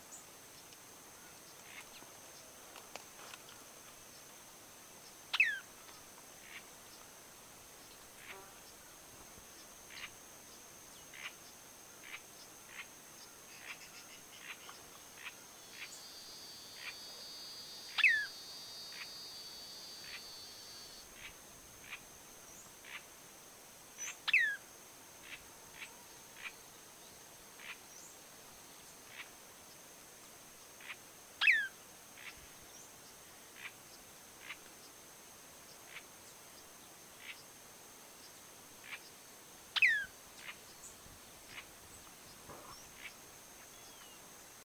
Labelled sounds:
Large Elaenia (Elaenia spectabilis)
- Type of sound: call